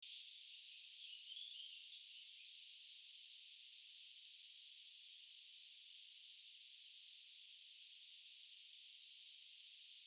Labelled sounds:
European Robin (Erithacus rubecula)
- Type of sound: call
- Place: Augsburg, Siebentischwald, east of past Behringer Hof, Germany
- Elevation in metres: 500
- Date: 2017-07-22 13:30